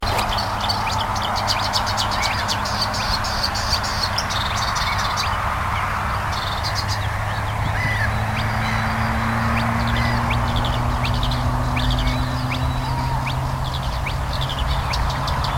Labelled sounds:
Marsh Warbler (Acrocephalus palustris)
- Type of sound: song
- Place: Leksand Municipality, Dalarnas län, Sweden
- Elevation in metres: 160
- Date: 2019-06-15 04:00
- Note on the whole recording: 8 recordings merged to a single file, silence in between. Singing in low bushes, and in trees. Is it Acrocephalus palustris or Acrocephalus dumetorum?